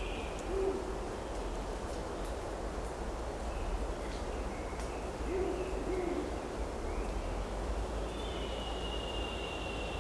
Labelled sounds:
Ural Owl (Strix uralensis)